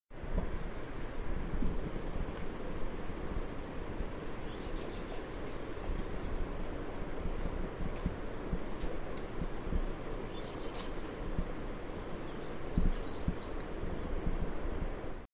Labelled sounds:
Speckled Hummingbird (Adelomyia melanogenys)
- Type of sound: song?
- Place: Quebrada Honda, Chotas, Cajamarca, Peru
- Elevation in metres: 2800
- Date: 2008-08-14 10:16